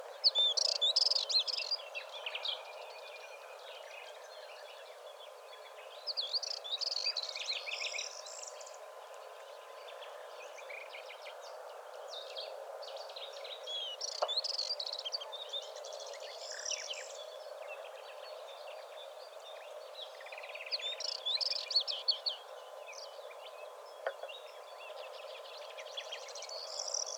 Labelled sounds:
Spectacled Warbler (Curruca conspicillata)
- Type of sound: song
- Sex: male
- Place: Arles, Bouches-du-Rhône, Provence-Alpes-Côte d'Azur, France
- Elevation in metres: 0
- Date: 2020-04-23 07:30